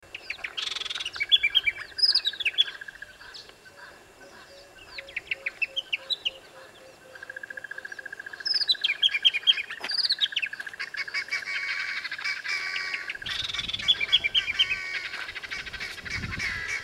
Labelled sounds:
Chestnut-vented Warbler (Curruca subcoerulea)
- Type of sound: song
- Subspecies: cinerascens
- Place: North East District, North-East, Botswana
- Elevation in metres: 1000
- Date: 2007-01-06 09:00
- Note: Singing while moving through a bush